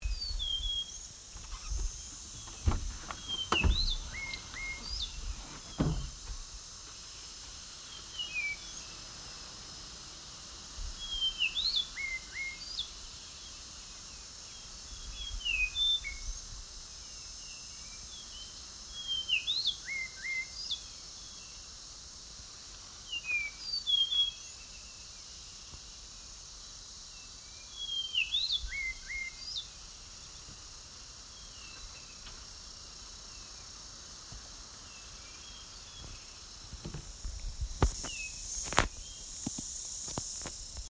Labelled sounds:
Brown Scrub Robin (Cercotrichas signata)
- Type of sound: song
- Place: Matutuíne, Maputo, Mozambique
- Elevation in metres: 10
- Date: 2019-12-08 08:30